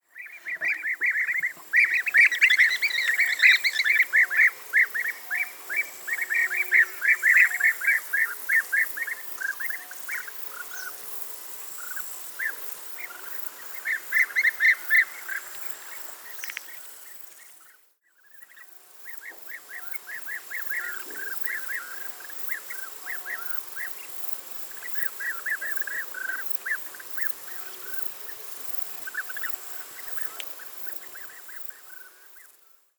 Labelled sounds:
European Bee-eater (Merops apiaster)
- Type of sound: call
- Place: Torretta Veneta, Verona, Veneto, Italy
- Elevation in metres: 10
- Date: 2014-08-15 18:00